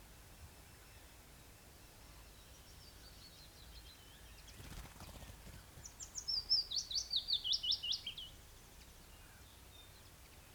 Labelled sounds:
Willow Warbler (Phylloscopus trochilus)
- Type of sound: song